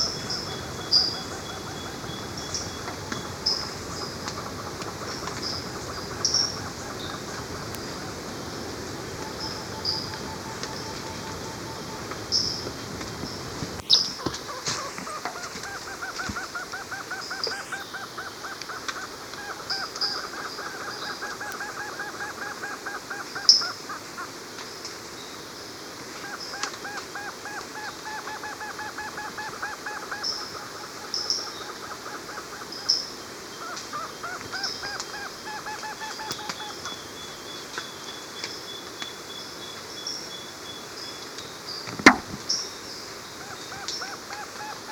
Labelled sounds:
Rufescent Screech Owl (Megascops ingens)